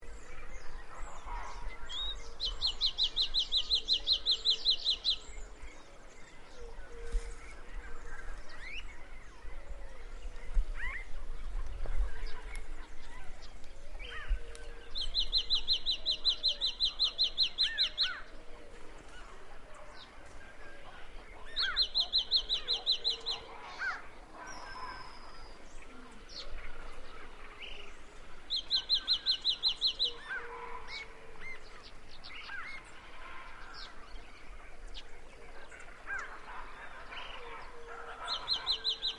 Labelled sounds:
Masked Gnatcatcher (Polioptila dumicola)
- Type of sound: song
- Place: Pantanal Wildlife Center, MT, Brazil
- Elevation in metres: 110
- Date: 2011-09-01 06:00
- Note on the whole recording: Habitat is tropical deciduous woodland in dry season